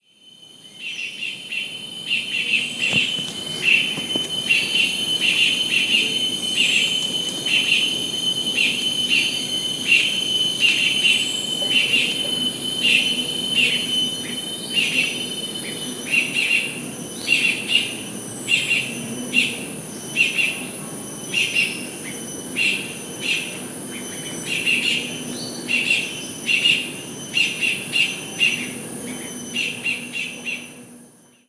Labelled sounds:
Cinereous Bulbul (Hemixos cinereus)
- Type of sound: call
- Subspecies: cinereus
- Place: Central Catchment Nature Reserve, Singapore
- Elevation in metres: 60
- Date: 2014-12-18 13:00